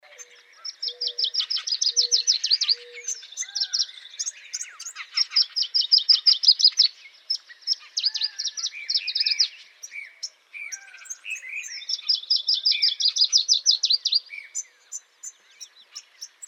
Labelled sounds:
Lucy's Warbler (Leiothlypis luciae)
- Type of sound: call, dawn song
- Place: Portal, Arizona, United States
- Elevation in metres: 1400
- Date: 2015-05-05 05:12
- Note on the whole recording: singing in mesquites; a couple of songs over-recorded, plus some loud other birds